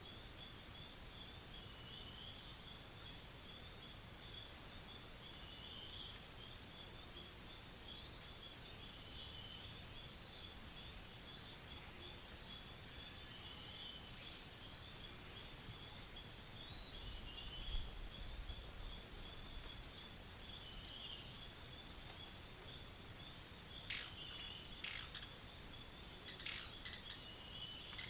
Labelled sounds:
Golden-crowned Flycatcher (Myiodynastes chrysocephalus)